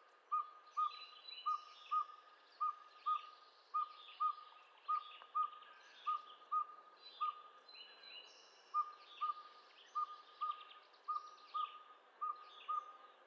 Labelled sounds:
Mountain Pygmy Owl (Glaucidium gnoma)
- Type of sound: song